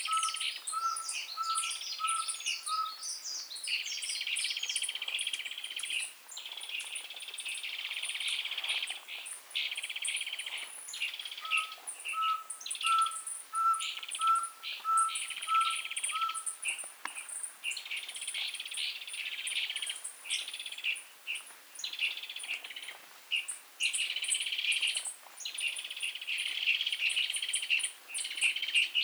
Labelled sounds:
Yungas Pygmy Owl (Glaucidium bolivianum)
- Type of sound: song